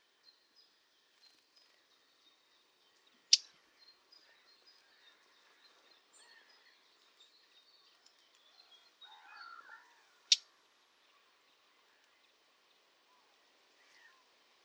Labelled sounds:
Blyth's Reed Warbler (Acrocephalus dumetorum)
- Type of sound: call, flight call
- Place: Tähtvere Parish, Tartu maakond, Estonia
- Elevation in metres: 30
- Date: 2020-07-04 22:00